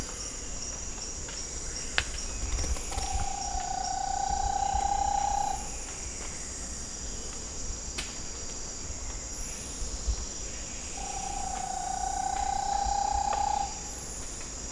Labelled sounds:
Bahia Tapaculo (Eleoscytalopus psychopompus)
- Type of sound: song
- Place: Maraú, Bahia, Brazil
- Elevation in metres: 140
- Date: 2022-09-21 06:00